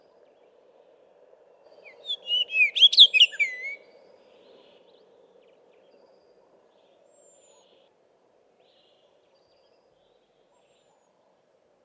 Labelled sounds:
Cape Rock Thrush (Monticola rupestris)
- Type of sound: song
- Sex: male
- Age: adult
- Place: Makana Local Municipality (near Glen Ambrose), Western District, Eastern Cape, South Africa
- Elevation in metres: 440
- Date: 2021-05-07 09:00
- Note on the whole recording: Male bird seen singing from the top of a small tree in a wooded valley with cliffs in autumn